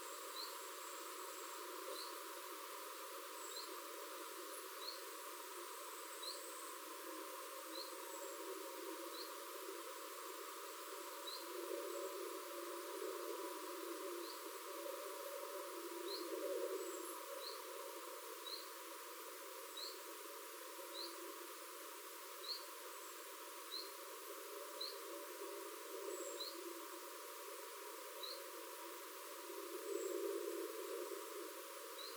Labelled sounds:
Common Chiffchaff (Phylloscopus collybita)
- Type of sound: call
- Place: Bobingen / Schwettinger -in Bayern, Germany
- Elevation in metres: 516
- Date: 2018-07-11